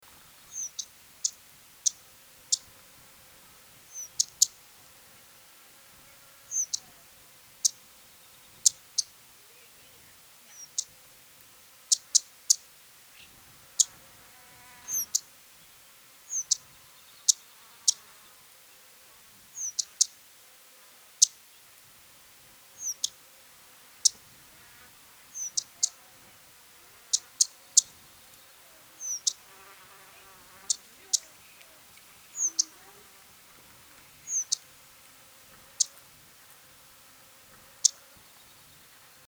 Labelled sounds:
Mediterranean Flycatcher (Muscicapa tyrrhenica)
- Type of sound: call
- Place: Perda Liana, Sardegna, Italy
- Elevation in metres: 1200
- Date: 2018-08-08